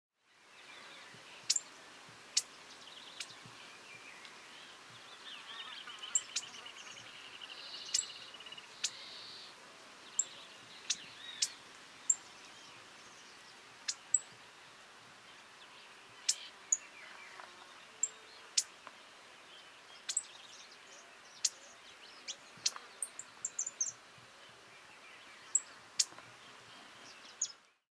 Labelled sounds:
Black-capped Warbling Finch (Microspingus melanoleucus)
- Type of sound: call
- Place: Miramar east side, Córdoba, Argentina
- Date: 2013-10-27 11:00
- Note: Also: Saffron Finch